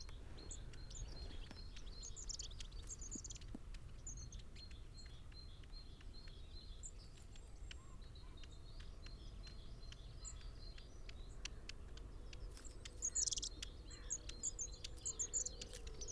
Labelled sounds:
Long-tailed Tit (Aegithalos caudatus)
- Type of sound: call, flight call
- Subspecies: rosaceus
- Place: Ryedale District, (near West Lutton), North Yorkshire, England, United Kingdom
- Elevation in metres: 100
- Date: 2021-03-21 08:07